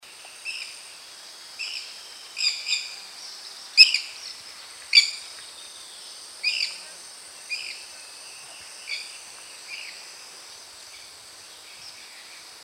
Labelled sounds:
Black-capped Parakeet (Pyrrhura rupicola)
- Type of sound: flight call
- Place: Parque Estadual Chandless, Santa Rosa do Purus, Acre, Brazil
- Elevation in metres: 220
- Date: 2008-08-03 15:00
- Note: DCB 623-15